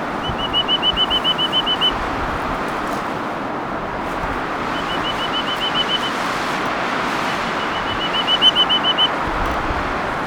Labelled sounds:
Corsican Nuthatch (Sitta whiteheadi)
- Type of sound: song